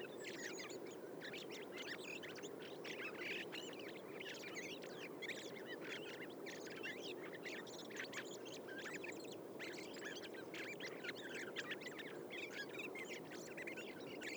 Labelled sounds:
Fieldfare (Turdus pilaris)